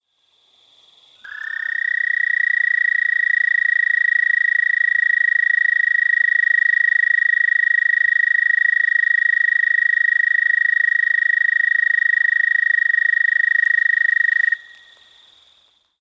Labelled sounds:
American Toad (Anaxyrus americanus)
- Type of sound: advertisement call
- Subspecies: charlesmithi
- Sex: male
- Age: adult
- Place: Booneville, Scott County, Arkansas, United States
- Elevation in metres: 340
- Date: 2017-05-22 23:04
- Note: Playback was only used to get the toad to call for the microphone. It had been calling from on this dirt road when we found it, but it fell silent when we approached with out gear. We played one of Lang Elliott's recordings and got it calling